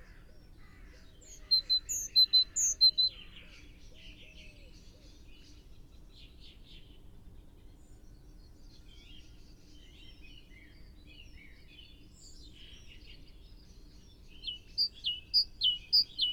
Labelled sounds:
Great Tit (Parus major)
- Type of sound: call